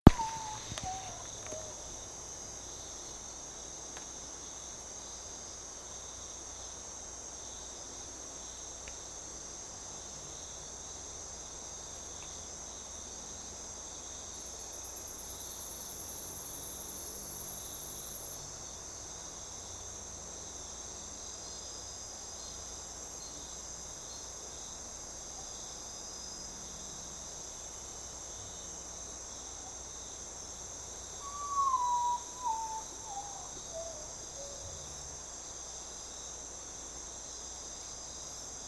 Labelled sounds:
Common Potoo (Nyctibius griseus)
- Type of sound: song
- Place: Talari Lodge, Costa Rica
- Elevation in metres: 700
- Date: 2019-03-07 17:30